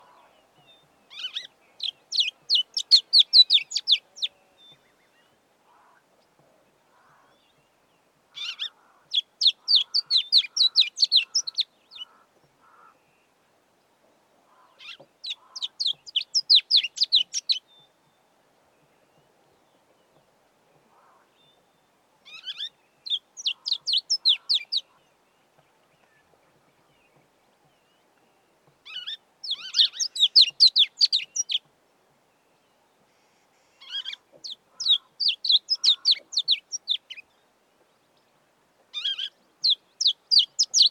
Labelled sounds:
Cape Bunting (Emberiza capensis)
- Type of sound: song
- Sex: male
- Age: adult
- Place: Makana Local Municipality, Western District, Eastern Cape, South Africa
- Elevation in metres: 600
- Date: 2022-03-05 08:00
- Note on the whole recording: This male bunting was singing from the top of an Aloe ferox while a mate while making the nasal call from a bush nearby. Recorded in early autumn on a calm, warm morning